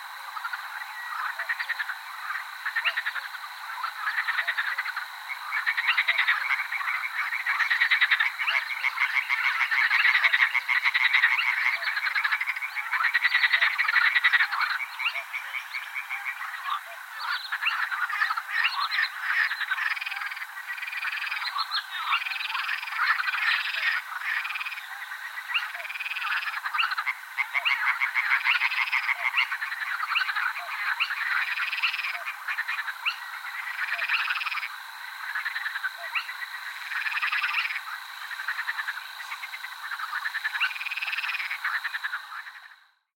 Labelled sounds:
Spotted Crake (Porzana porzana)
- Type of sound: song